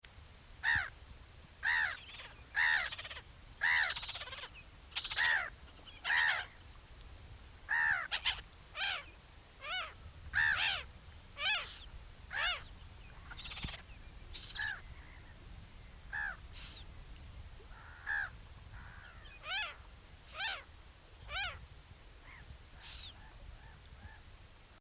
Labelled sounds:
Black-headed Gull (Chroicocephalus ridibundus)
- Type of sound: call
- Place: Siikajoki, Sääri, Finland
- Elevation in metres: 0
- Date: 2011-07-17
- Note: 1 cal. year birds calling